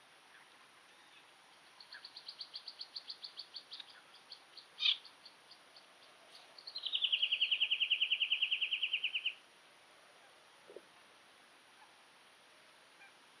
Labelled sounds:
Western Rock Nuthatch (Sitta neumayer)